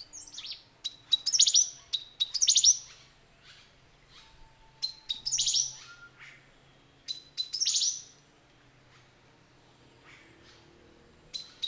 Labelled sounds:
Cabanis's Wren (Cantorchilus modestus)
- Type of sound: song